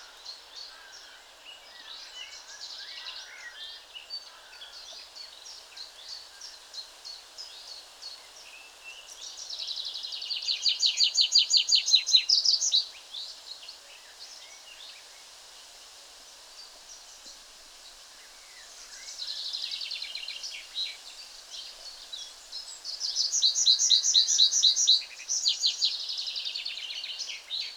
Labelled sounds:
Tree Pipit (Anthus trivialis)
- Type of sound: song